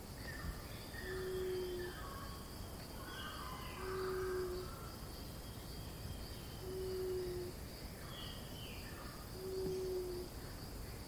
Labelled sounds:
Ruddy Quail-Dove (Geotrygon montana)
- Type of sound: song